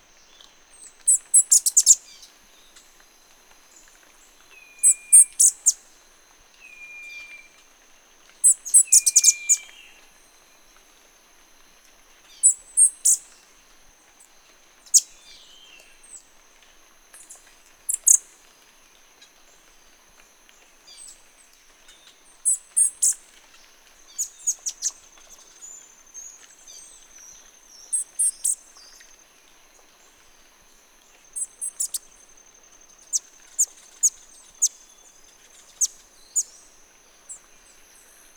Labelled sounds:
Yellow-green Tanager (Bangsia flavovirens)